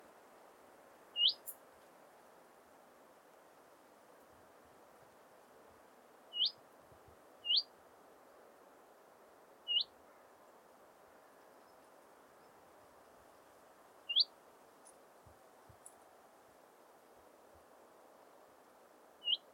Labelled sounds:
Willow Warbler (Phylloscopus trochilus)
- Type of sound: call
- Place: Ouessant, Finistère, Bretagne, France
- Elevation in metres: 20
- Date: 2017-09-21 10:30